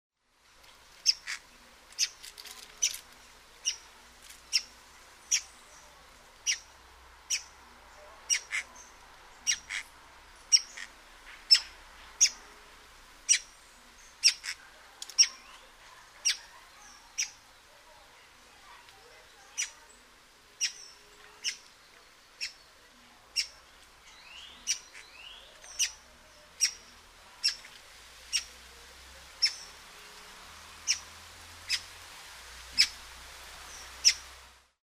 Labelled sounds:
Band-backed Wren (Campylorhynchus zonatus)
- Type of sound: call
- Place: Santiago Atitlán, Sololá, Guatemala
- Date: 2024-02-11 16:00